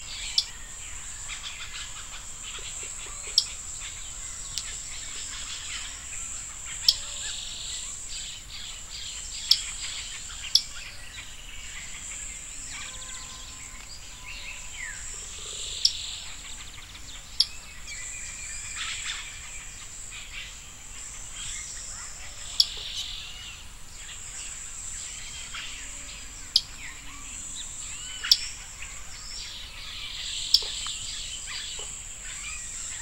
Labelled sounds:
Common Tody-Flycatcher (Todirostrum cinereum)
- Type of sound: song
- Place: Tucupita area, Delta Amac 20 -, Venezuela
- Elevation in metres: 60
- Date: 2003-08-03 07:30